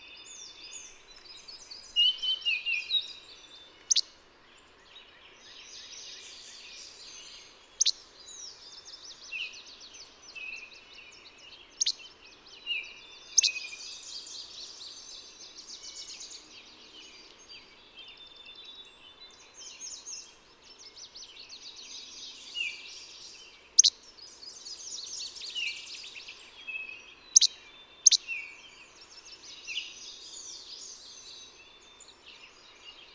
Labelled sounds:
Least Flycatcher (Empidonax minimus)
- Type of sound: song